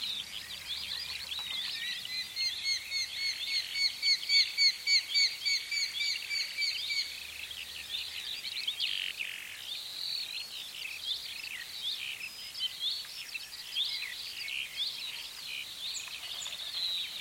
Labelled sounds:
Eurasian Hobby (Falco subbuteo)
- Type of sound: song
- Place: ----, Sweden
- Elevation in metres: 10
- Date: 2019-04-12 06:34